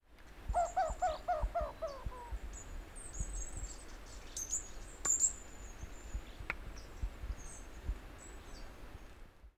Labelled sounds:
White-throated Tapaculo (Scelorchilus albicollis)
- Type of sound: song
- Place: Quebrada Estero San Gerónimo, Algarrobo, Región de Valparaíso, Chile
- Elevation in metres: 20
- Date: 2017-04-08 09:30